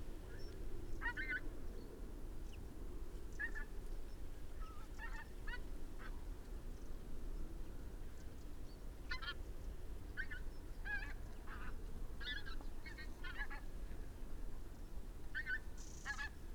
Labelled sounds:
Pink-footed Goose (Anser brachyrhynchus)